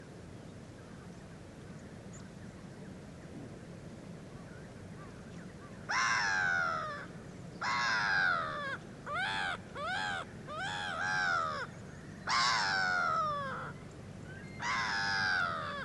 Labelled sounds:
Black-headed Gull (Chroicocephalus ridibundus)
- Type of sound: flight call
- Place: Barleycove, County Cork, Ireland
- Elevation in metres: 0
- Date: 2022-11-03 02:30